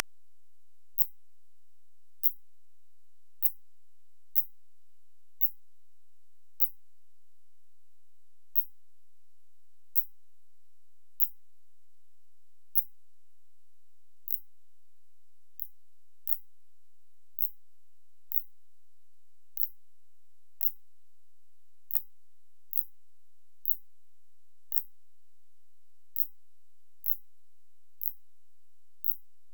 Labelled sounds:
Mediterranean Katydid (Phaneroptera nana)
- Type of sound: ? calling song
- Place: Baden-Württemberg, Heidelberg, 28 vii 2018, coll. Martina Heller, location:, Germany
- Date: 2019-08-07 20:26